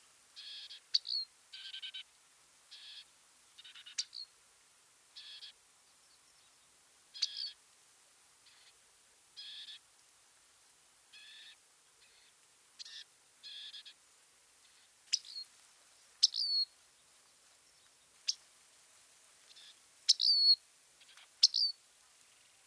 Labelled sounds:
Rock Wren (Salpinctes obsoletus)
- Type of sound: call